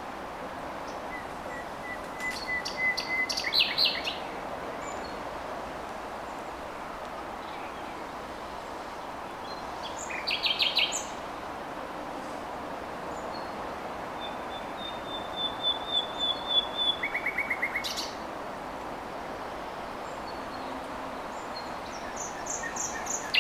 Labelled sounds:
Common Nightingale (Luscinia megarhynchos)
- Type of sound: song